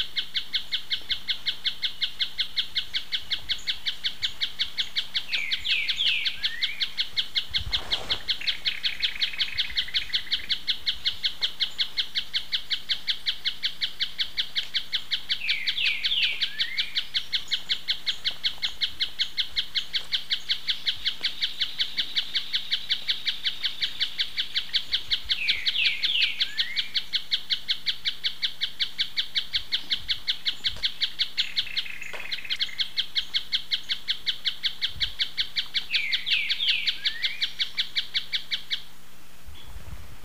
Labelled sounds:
Mouse-colored Tapaculo (Scytalopus speluncae)
- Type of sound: song